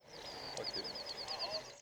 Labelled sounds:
Corn Bunting (Emberiza calandra)
- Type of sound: flight call
- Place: Ölands södra udde, Mörbylånga Municipality, Kalmar län, Sweden
- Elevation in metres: 0
- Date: 2020-05-10 09:30
- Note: Passive ambient recording. The bird flew over us to the north